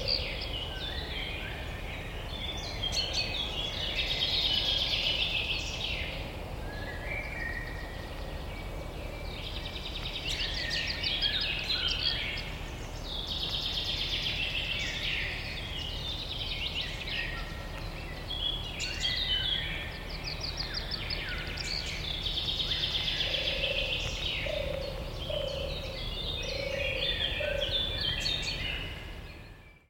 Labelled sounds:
European Turtle Dove (Streptopelia turtur)
- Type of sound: song